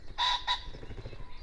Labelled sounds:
Common Pheasant (Phasianus colchicus)
- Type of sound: song
- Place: Bernissart, Hainaut, Wallonie, Belgium
- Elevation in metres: 20
- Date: 2020-04-03 10:40
- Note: Unedited recording. Telinga Pro 5 + H5N